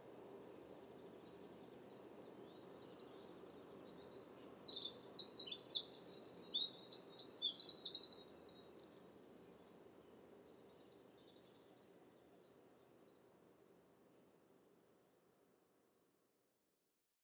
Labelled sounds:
Eurasian Wren (Troglodytes troglodytes)
- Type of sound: song